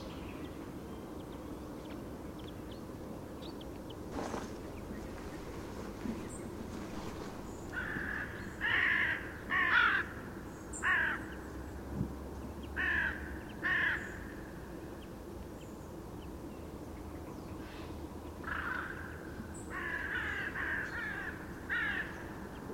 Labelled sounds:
Carrion Crow (Corvus corone)
- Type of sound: flight call